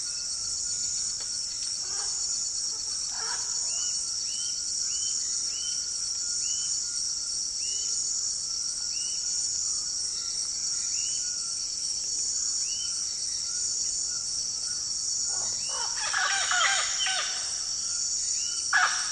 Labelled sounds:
Southern Mealy Amazon (Amazona farinosa)